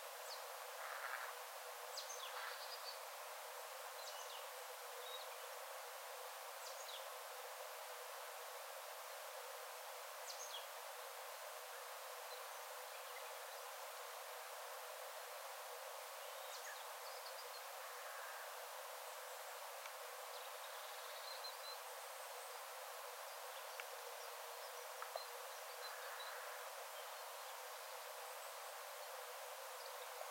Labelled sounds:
Eurasian Jay (Garrulus glandarius)
- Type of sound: call, subsong
- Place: Bobingen / Schwettinger -in Bayern, Germany
- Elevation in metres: 516
- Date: 2018-09-06